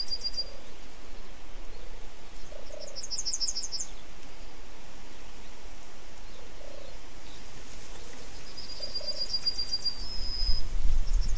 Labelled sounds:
Yellowhammer (Emberiza citrinella)
- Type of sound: song